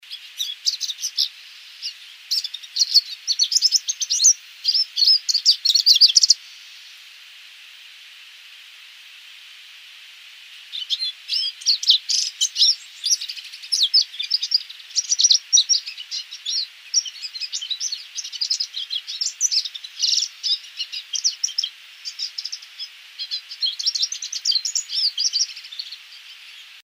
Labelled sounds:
Thick-billed Siskin (Spinus crassirostris)
- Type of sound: song
- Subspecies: amadoni
- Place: Llanganuco Lakes, Huascarán National Park, Peru
- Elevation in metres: 4000
- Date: 2011-01-13